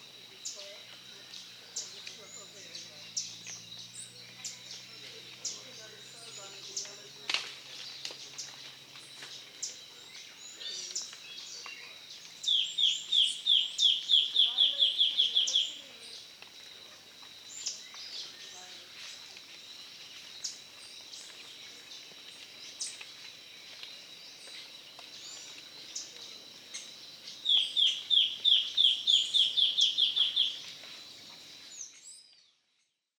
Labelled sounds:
Bare-crowned Antbird (Gymnocichla nudiceps)
- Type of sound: song